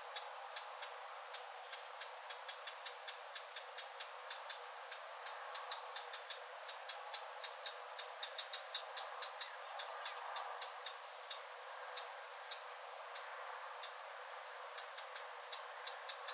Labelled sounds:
Eurasian Blackcap (Sylvia atricapilla)
- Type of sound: alarm call